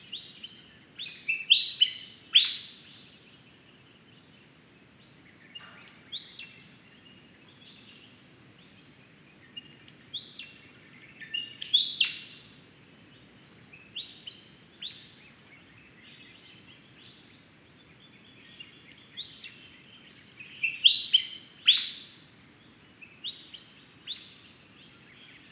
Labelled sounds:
Willie Wagtail (Rhipidura leucophrys)